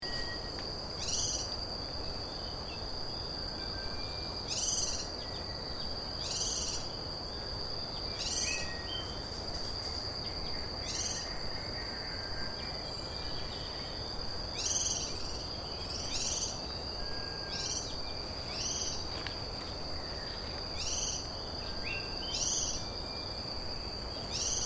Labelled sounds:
Forest White-eye (Zosterops stenocricotus)
- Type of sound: alarm call
- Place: Mbam et Djerem National Park, WCS research station for Chimpanzee studies, main camp, Cameroon
- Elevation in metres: 750
- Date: 2019-03-04 18:00
- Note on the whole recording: Same pair as XC467989